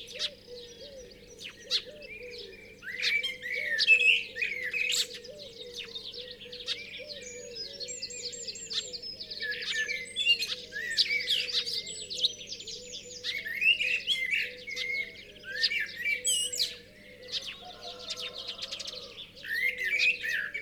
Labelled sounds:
Common Blackbird (Turdus merula)
- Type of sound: song